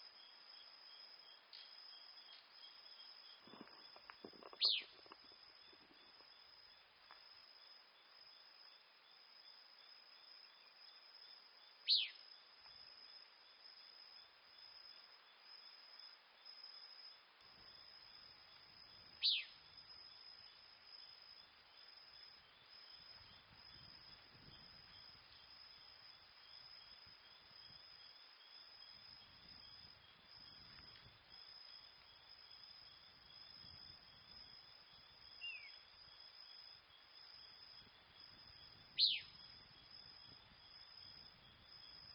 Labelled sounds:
Mountain Elaenia (Elaenia frantzii)
- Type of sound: call